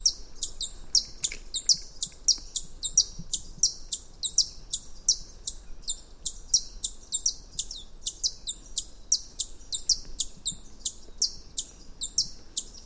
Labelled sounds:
Mexican Violetear (Colibri thalassinus)
- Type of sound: song
- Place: Volcan Nieve, Jalisco, Mexico
- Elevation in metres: 3000
- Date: 2017-01-08 08:00